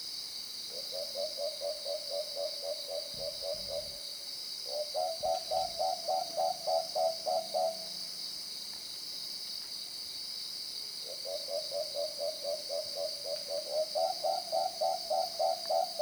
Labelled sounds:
Alor Boobook (Ninox plesseni)
- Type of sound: song
- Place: Apui North, Alor Island, Indonesia
- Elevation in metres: 800
- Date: 2013-11-21 20:54
- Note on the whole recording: 2 birds counter-singing (possibly a duet) for more than 15 minutes (after playback at 20:45). Even a third bird responded distantly (around 21:00). Taxon plesseni upgraded to species level (Gwee et al. 2016) since split from Southern Boobook Ninox novaeseelandiae